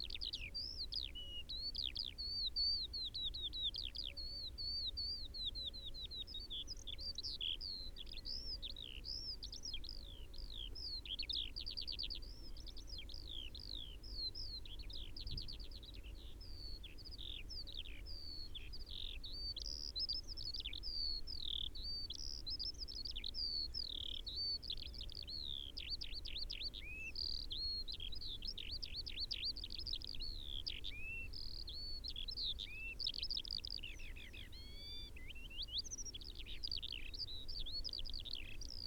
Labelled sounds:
Eurasian Skylark (Alauda arvensis)
- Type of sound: song